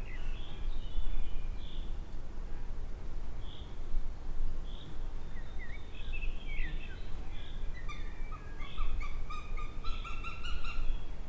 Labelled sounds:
Northern Goshawk (Accipiter gentilis)